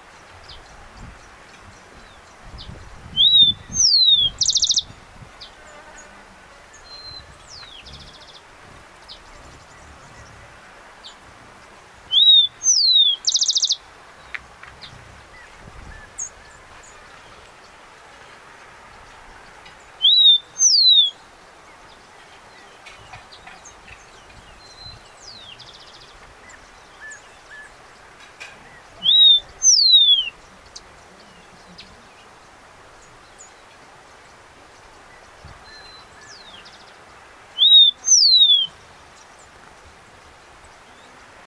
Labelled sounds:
Rufous-collared Sparrow (Zonotrichia capensis)
- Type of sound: song